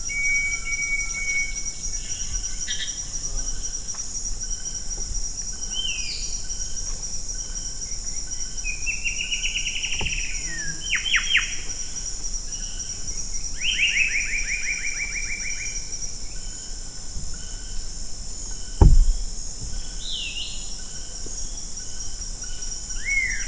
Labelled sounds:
Lawrence's Thrush (Turdus lawrencii)
- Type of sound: song